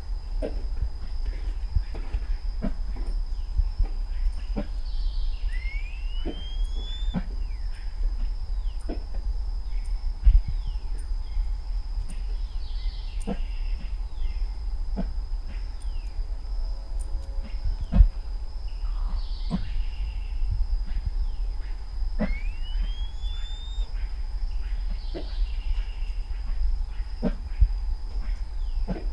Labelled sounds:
Black-fronted Piping Guan (Pipile jacutinga)
- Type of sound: call